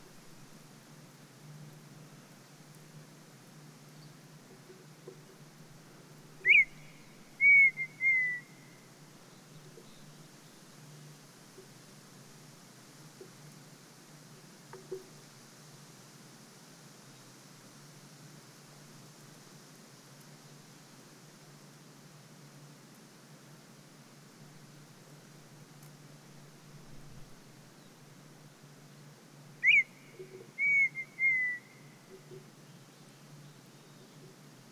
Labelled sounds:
Red-winged Tinamou (Rhynchotus rufescens)
- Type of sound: song